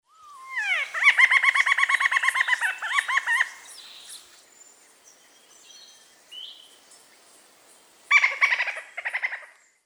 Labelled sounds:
Golden-headed Quetzal (Pharomachrus auriceps)
- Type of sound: alarm call
- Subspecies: auriceps
- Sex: male
- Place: Napo: 'Cabañas San Isidro', 1-2 km SW Cosanga, Ecuador
- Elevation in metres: 2000